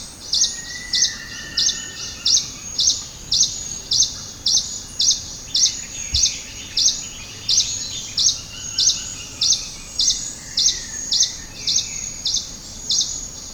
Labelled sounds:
Long-billed Hermit (Phaethornis longirostris)
- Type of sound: song